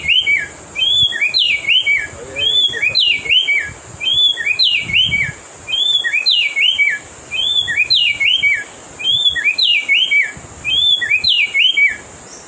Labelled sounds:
Sooty-headed Wren (Pheugopedius spadix)
- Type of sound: song
- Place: La Delfina, Buenaventura, Valle del Cauca, Colombia
- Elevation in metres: 280
- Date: 2020-09-04 12:00